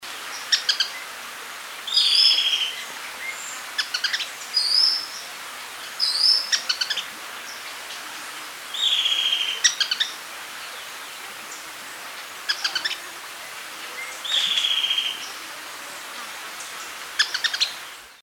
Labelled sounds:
Mouse-colored Tyrannulet (Phaeomyias murina)
- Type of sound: song
- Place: Roraima. RR-319, c. 150 km NE of Boa Vista, Brazil
- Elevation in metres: 220
- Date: 2001-07-12 12:56
- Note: Pair, on the edge of gallery forest